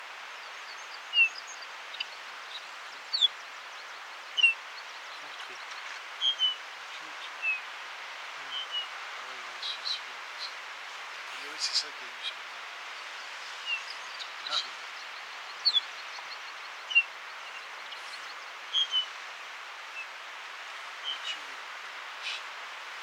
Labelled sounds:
Lapland Longspur (Calcarius lapponicus)
- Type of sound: flight call
- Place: Arrondissement de Quimper (near Île de Sein), Finistere, Brittany, France
- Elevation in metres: 0
- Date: 2022-10-07 11:00